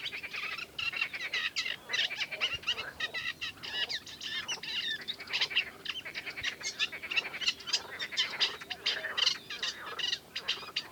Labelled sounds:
Eurasian Reed Warbler (Acrocephalus scirpaceus)
- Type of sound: song